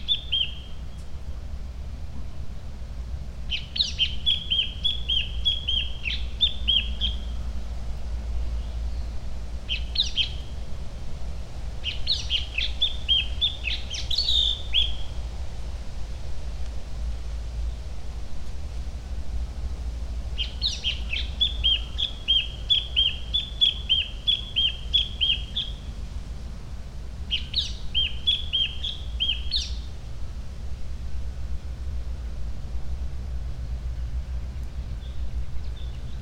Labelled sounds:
Black Bulbul (Hypsipetes leucocephalus)
- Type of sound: song